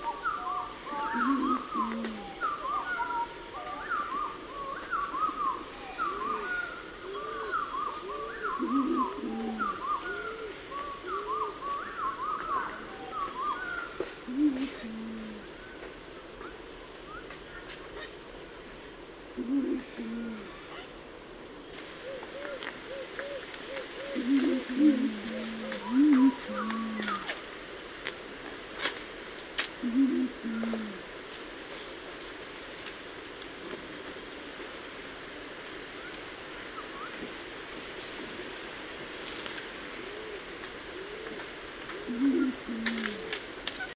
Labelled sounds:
Pinon's Imperial Pigeon (Ducula pinon)
- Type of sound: song